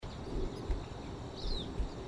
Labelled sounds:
Pine Siskin (Spinus pinus)
- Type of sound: call
- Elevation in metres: 100
- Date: 2012-10-20 09:15